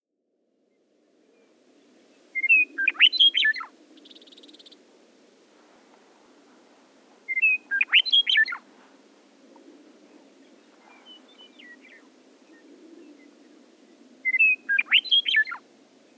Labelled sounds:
Western Meadowlark (Sturnella neglecta)
- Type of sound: call, song
- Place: Carrizo Plain National Monument (near Santa Margarita), San Luis Obispo County, California, United States
- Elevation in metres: 600
- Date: 2019-02-24 9:08
- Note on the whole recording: Recorded in field on walk to Soda Lake. Bird about 200 feet away on bush 3 to 4 feet from ground. (Recorded with Marantz PMD 661, Sennheiser ME62, 24 inch Roché parabola). Unknown call at 1:10.00